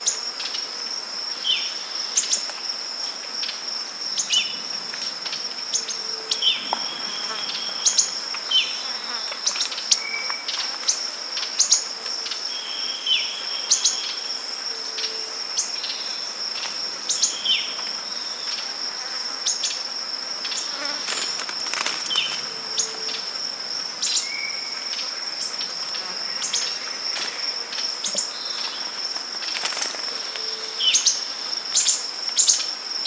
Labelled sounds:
Varied Bunting (Passerina versicolor)
- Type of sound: call
- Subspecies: dickeyae
- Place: Carretera 16--Km 196, Onavas, Sonora, Mexico
- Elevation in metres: 900
- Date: 2015-08-15 14:45
- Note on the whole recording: Id 90%. Area of thorn scrub along the road. High pass filter ran and amplified